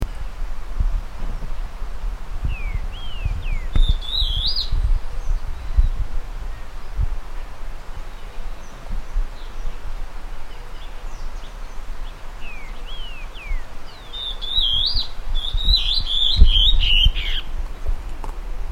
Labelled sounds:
Stripe-backed Antbird (Myrmorchilus strigilatus)
- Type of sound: song
- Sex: male
- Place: Palmeiras, Chapada Diamantina, Bahia., Brazil
- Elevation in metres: 750
- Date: 2010-02-09 09:00